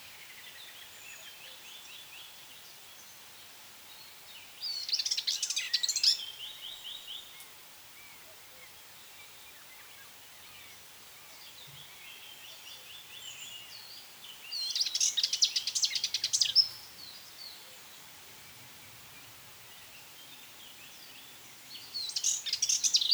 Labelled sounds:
Subalpine Warbler (Sylvia cantillans)
- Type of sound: song